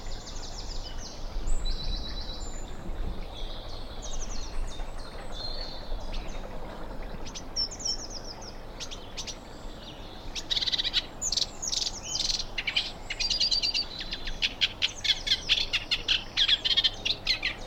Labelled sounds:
Eurasian Reed Warbler (Acrocephalus scirpaceus)
- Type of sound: song